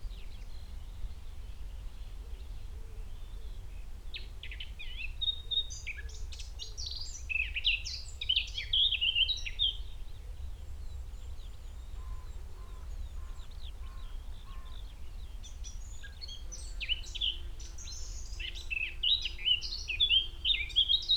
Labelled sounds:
Eurasian Blackcap (Sylvia atricapilla)
- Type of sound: song